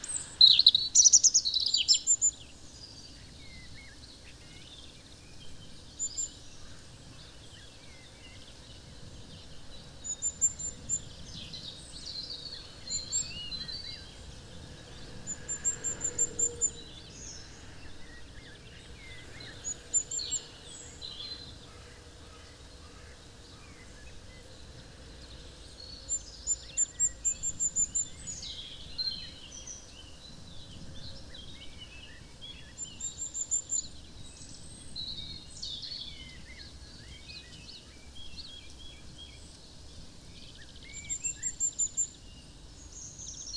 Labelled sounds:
Common Firecrest (Regulus ignicapilla)
- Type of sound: song